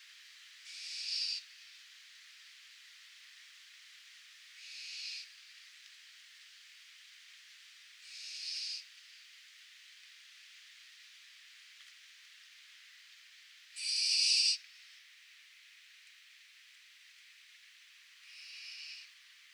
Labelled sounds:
Western Barn Owl (Tyto alba)